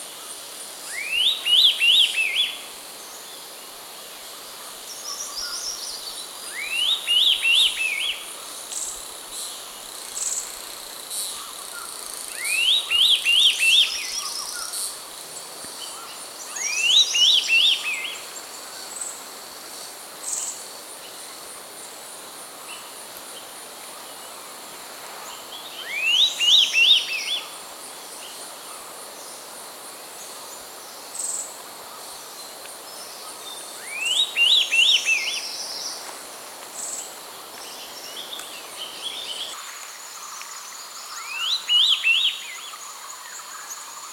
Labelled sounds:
Vietnamese Cutia (Cutia legalleni)
- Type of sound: song
- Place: Phường 4 (near Thành phố Đà Lạt), Thành phố Đà Lạt, Lâm Đồng, Vietnam
- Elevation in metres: 1400
- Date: 2018-03-27 14:50